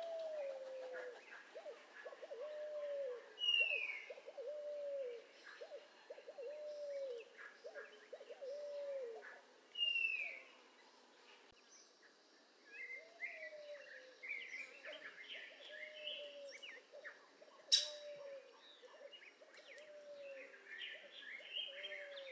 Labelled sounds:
Red-billed Pigeon (Patagioenas flavirostris)
- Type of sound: song